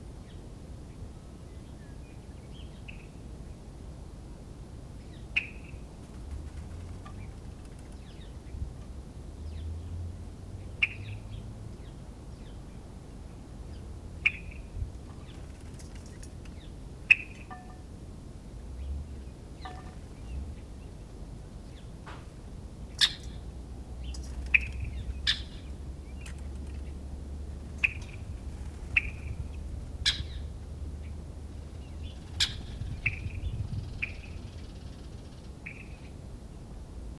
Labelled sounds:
Red-winged Blackbird (Agelaius phoeniceus)
- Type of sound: call
- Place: Cut Bank, Glacier County, Montana, United States
- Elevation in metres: 1100
- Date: 2016-05-31 18:48